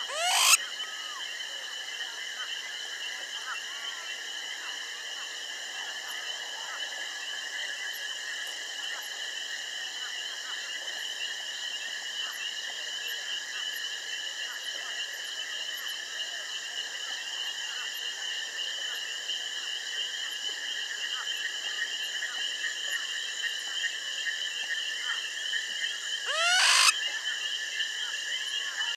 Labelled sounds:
Crowned Lapwing (Vanellus coronatus)
- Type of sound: call